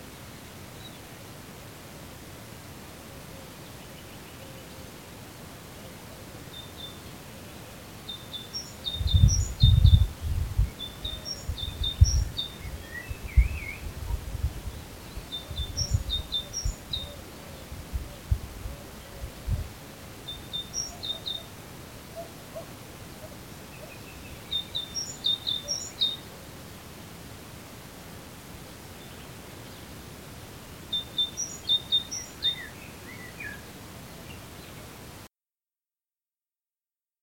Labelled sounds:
Great Tit (Parus major)
- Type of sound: song